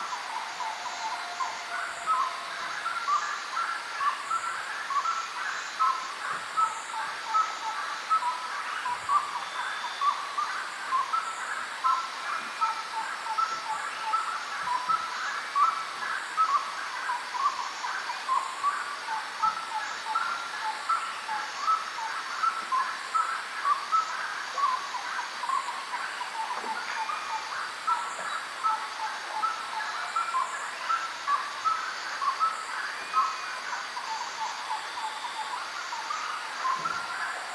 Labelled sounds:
Grey-cowled Wood Rail (Aramides cajaneus)
- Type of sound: duet